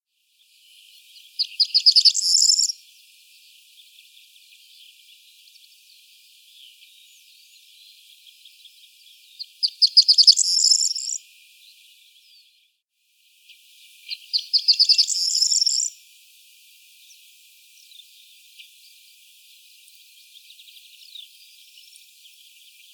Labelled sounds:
Corn Bunting (Emberiza calandra)
- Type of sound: song
- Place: Tószeg, Szolnoki, Jasz-Nagykun-Szolnok, Hungary
- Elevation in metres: 80
- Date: 2013-05-06 11:06
- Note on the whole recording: In meadows, fields, partly actually submerged, very few shrubs. Location approximate